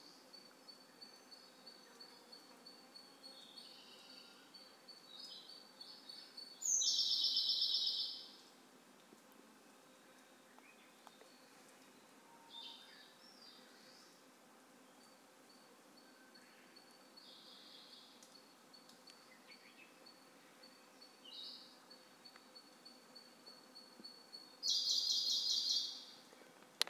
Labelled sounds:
Siberian Blue Robin (Larvivora cyane)
- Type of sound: song